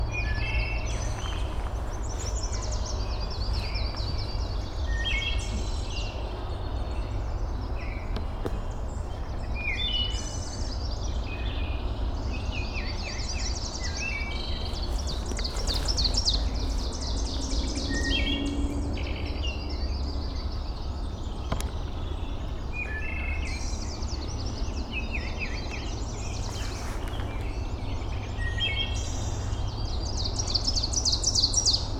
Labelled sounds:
Wood Thrush (Hylocichla mustelina)
- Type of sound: song
- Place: Haldimand (near York), Haldimand County, Ontario, Canada
- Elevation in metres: 170
- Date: 2016-05-11 08:00
- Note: Recorded by Tiago. Wood Thrush as focal species, but Ovenbird singing loudly near the end